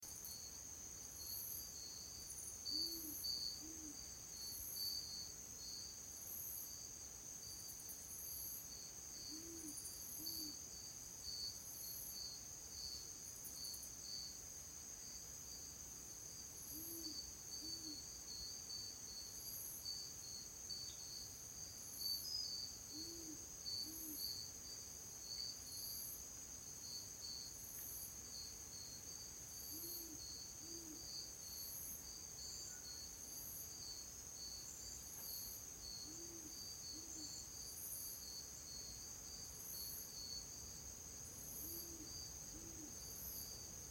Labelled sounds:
Rufous Owl (Ninox rufa)
- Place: Kutini-Payamu (Iron Range) National Park (CYPAL) (near Lockhart), Cook Shire, Queensland, Australia
- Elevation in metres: 50
- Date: 2022-09-22 04:30
- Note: A bird calling early in the morning near the campground. The audio has been edited using Audacity to reduce noise